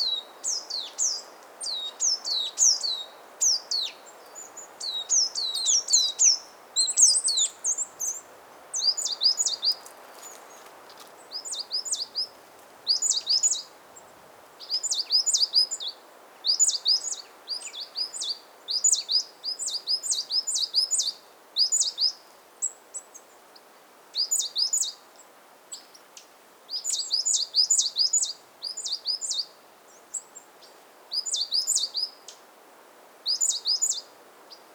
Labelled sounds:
Coal Tit (Periparus ater)